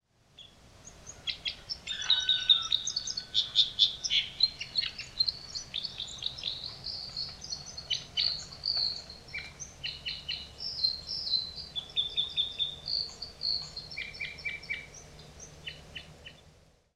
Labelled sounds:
Parrot Crossbill (Loxia pytyopsittacus)
- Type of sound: flight call, song
- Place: Bullmark, Umeå Municipality, Västerbotten County, Sweden
- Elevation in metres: 70
- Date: 2024-03-07 13:00
- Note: SNR 41dB (ISO/ITU). Call type N21